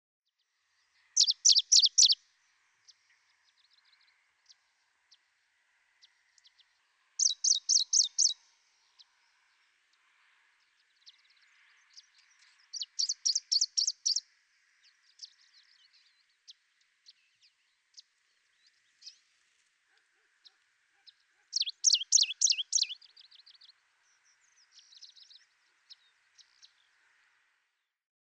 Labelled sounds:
Smoky Warbler (Phylloscopus fuligiventer)
- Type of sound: song
- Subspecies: weigoldi
- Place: Mountains SW of Koko Nor, Qinghai, China
- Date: 2019-07-10 08:00